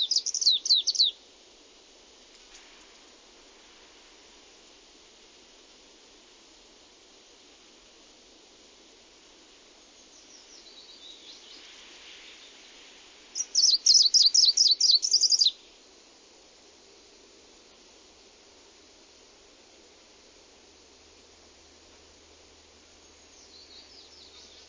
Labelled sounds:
Greenish Warbler (Phylloscopus trochiloides)
- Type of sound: song